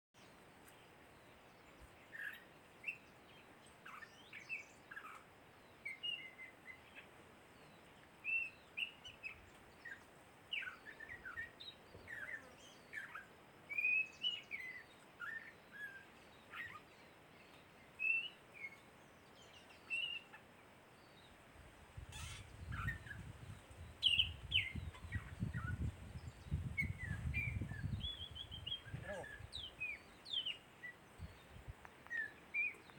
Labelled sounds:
Spotted Palm Thrush (Cichladusa guttata)
- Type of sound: song
- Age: adult
- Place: Osoit, oloitoktok, Kenya
- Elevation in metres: 1400
- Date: 2020-02-03 09:02
- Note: bird moving on the ground while pecking